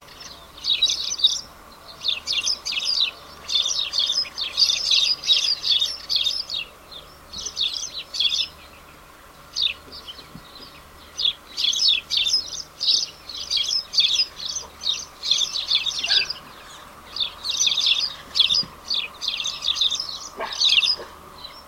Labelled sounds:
Spanish Sparrow (Passer hispaniolensis)
- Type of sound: song
- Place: Morro Jable, Fuerteventura, Canary Island, Spain
- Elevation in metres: 0
- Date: 2011-01-06 07:00